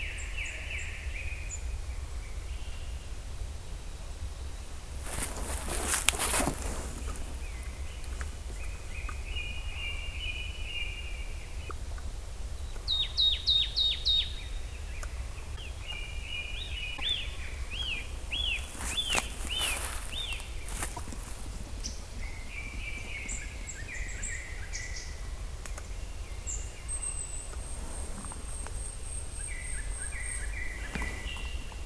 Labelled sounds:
Marsh Tit (Poecile palustris)
- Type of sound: song